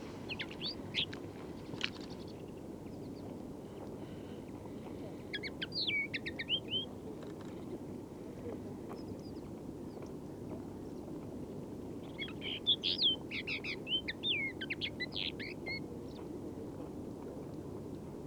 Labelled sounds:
Common Linnet (Linaria cannabina)
- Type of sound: song
- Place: Saint-Quentin-en-Tourmont, Somme, Picardy, France
- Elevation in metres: 10
- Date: 2018-12-27 09:00